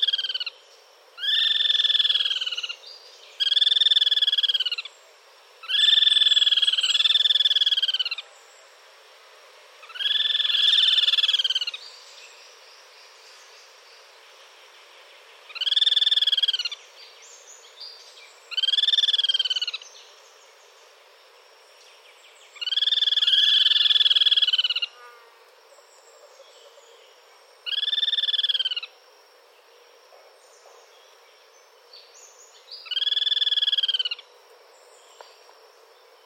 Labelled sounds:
Cinnamon-banded Kingfisher (Todiramphus australasia)
- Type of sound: song